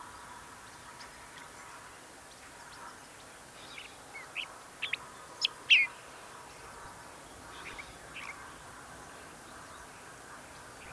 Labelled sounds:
California Thrasher (Toxostoma redivivum)
- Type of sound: song